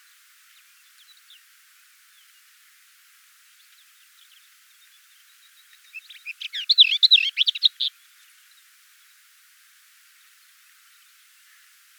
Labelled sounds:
Lesser Whitethroat (Curruca curruca)
- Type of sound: song